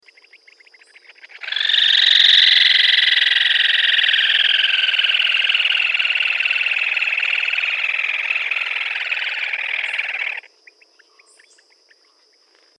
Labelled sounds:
Rufous-sided Crake (Laterallus melanophaius)
- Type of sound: song
- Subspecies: melanophaius
- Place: Laguna Oconal, Villa Rica, Pasco, Peru
- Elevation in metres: 1600
- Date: 2009-11-21 17:50